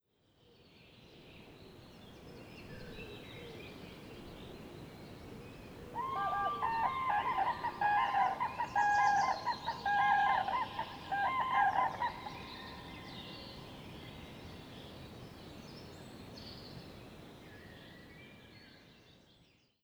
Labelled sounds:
Common Crane (Grus grus)
- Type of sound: call
- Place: Vihtra, Põhja-Pärnumaa Rural Municipality, Pärnu maakond, Estonia
- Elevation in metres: 30
- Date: 2022-05-23 06:00
- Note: Hpf